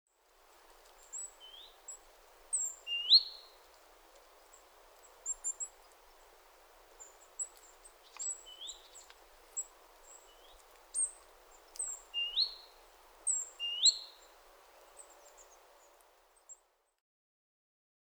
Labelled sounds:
Great Tit (Parus major)
- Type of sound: call
- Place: Gmina Lipowiec Kościelny, mławski, mazowieckie, Poland
- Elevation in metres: 160
- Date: 2017-03-01 11:00